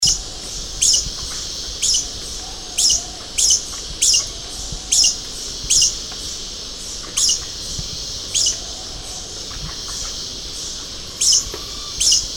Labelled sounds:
Long-billed Hermit (Phaethornis longirostris)
- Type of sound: song
- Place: La Selva Biological Station, Sarapiqui, Heredia, Costa Rica
- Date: 2010-06-19 8:23